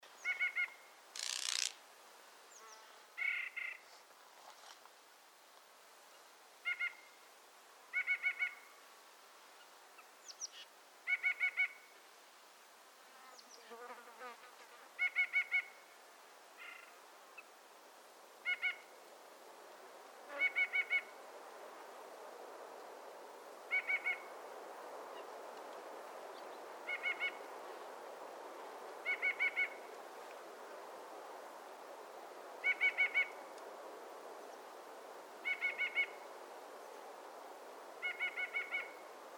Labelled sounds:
White-breasted Nuthatch (Sitta carolinensis)
- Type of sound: call
- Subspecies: tenuissima
- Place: Haiwee Pass, Inyo, California, United States
- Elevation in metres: 2100
- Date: 2000-06-15 11:00